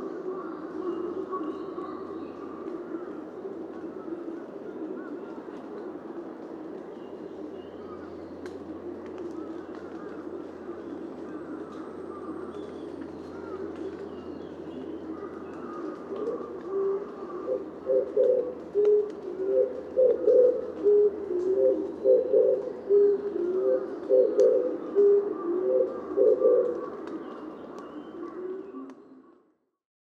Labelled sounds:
Oriental Turtle Dove (Streptopelia orientalis)
- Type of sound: song